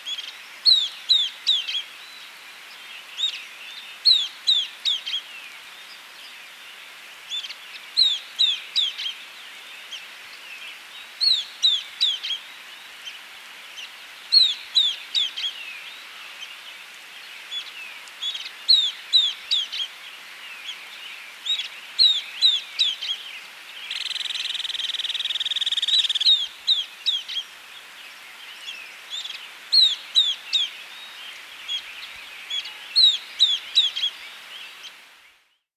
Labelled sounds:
Southern Beardless Tyrannulet (Camptostoma obsoletum)